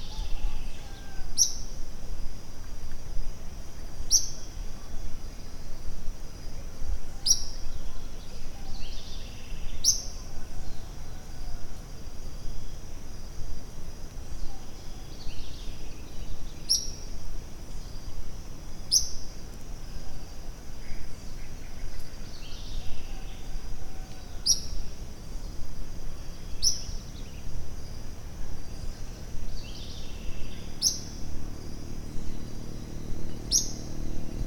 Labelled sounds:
Olive-faced Flatbill (Tolmomyias viridiceps)
- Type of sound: song